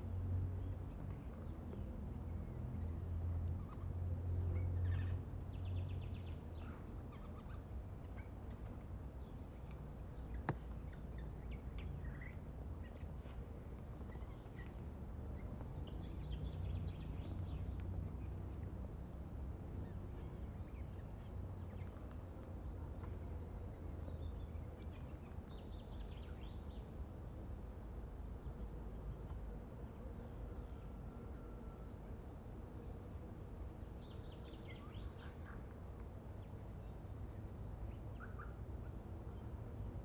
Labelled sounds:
Eurasian Jay (Garrulus glandarius)